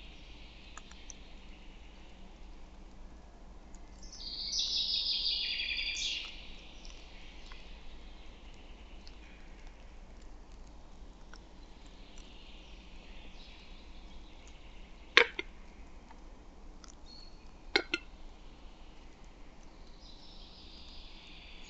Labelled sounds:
Western Capercaillie (Tetrao urogallus)